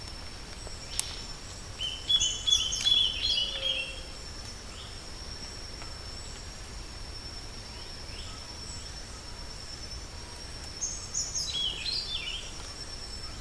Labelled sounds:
Buff-throated Saltator (Saltator maximus)
- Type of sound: song
- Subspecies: maximus
- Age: adult
- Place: RPPN Gargaú, Santa Rita-PB, Paraíba, Brazil
- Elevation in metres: 30
- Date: 2022-08-16 08:30